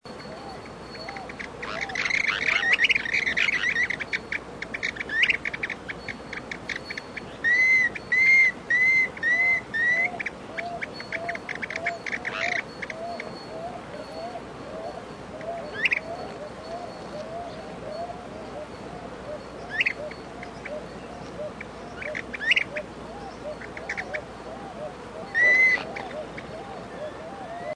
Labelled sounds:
Planalto Tyrannulet (Phyllomyias fasciatus)
- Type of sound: call, song
- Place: Brazil Porteiras, Altinho, Pernambuco, Brazil
- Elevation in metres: 460
- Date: 2006-12-23 10:12